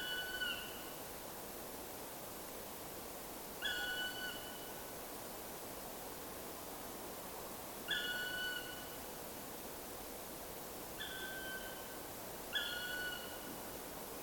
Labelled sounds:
Black Woodpecker (Dryocopus martius)